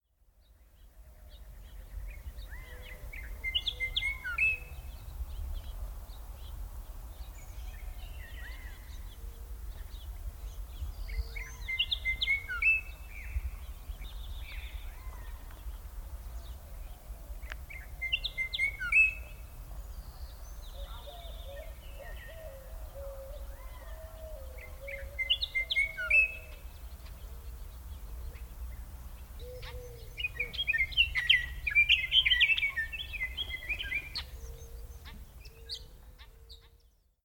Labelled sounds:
Scott's Oriole (Icterus parisorum)
- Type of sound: song
- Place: Cave Creek Ranch, Portal, Cochise County, Arizona, United States
- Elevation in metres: 1500
- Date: 2017-05-10 18:30